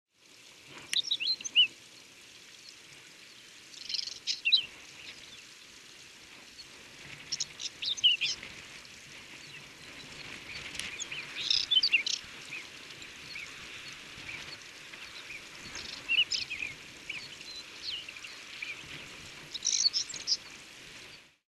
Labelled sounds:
Whinchat (Saxicola rubetra)
- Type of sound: song
- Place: Le Monêtier-les-Bains, Hautes-Alpes, Provence-Alpes-Côte d'Azur, France
- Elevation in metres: 2100
- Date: 2011-05-19